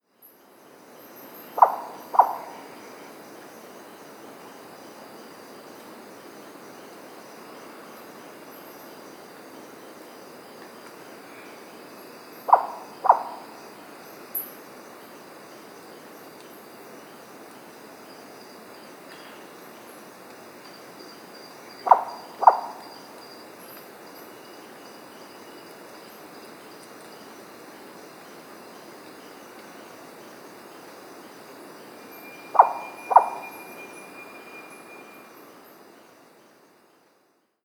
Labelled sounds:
Cinnabar Boobook (Ninox ios)
- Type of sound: song
- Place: Gunung Ambang Foothills, Passi Timur, Bolaang Mongondow, Sulawesi Utara, Indonesia
- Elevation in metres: 1400
- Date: 2023-07-27 18:32